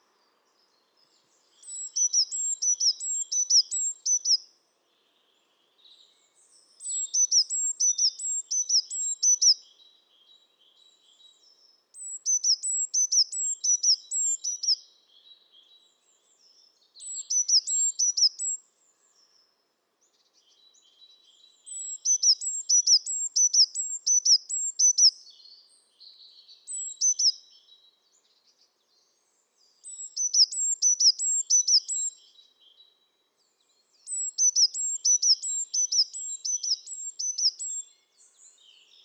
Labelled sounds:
Eurasian Blue Tit (Cyanistes caeruleus)
- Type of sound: song
- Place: Ville-d'Avray, Hauts-de-Seine, Île-de-France, France
- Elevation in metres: 130
- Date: 2020-03-21 06:30